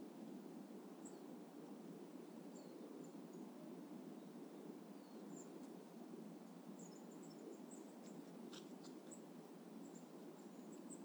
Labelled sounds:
Marsh Tit (Poecile palustris)
- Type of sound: call